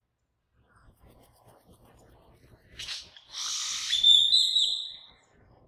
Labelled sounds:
Great-tailed Grackle (Quiscalus mexicanus)
- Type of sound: flight call
- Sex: male
- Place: Campus UNAH-VS, San Pedro Sula, Cortés, Honduras
- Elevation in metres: 110
- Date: 2013-11-16 14:30